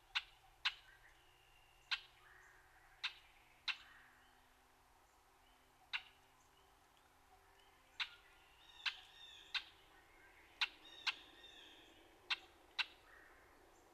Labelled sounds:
Rusty Blackbird (Euphagus carolinus)
- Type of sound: call